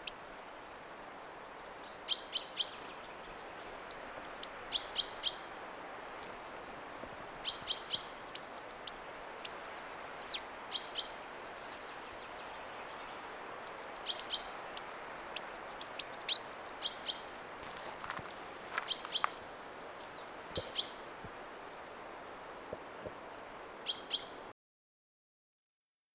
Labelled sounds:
Goldcrest (Regulus regulus)
- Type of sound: song